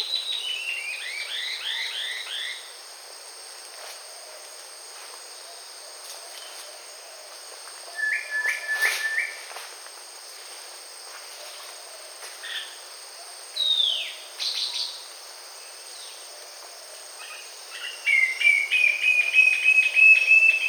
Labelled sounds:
Lawrence's Thrush (Turdus lawrencii)
- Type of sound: song
- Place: Yasuní Research Station, Parque Nacional Yasuní, Orellana, Ecuador
- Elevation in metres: 280
- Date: 2008-01-07 17:00